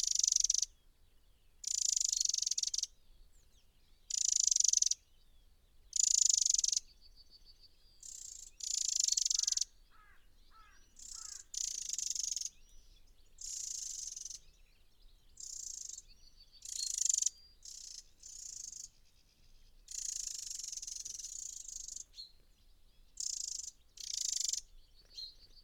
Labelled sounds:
Eurasian Wren (Troglodytes troglodytes)
- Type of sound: call